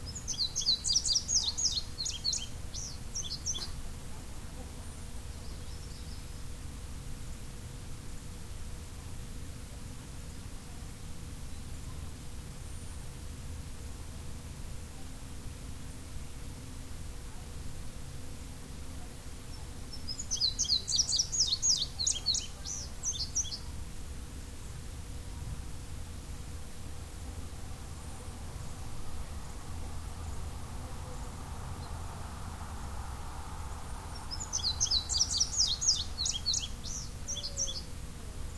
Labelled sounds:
Indigo Bunting (Passerina cyanea)
- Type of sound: song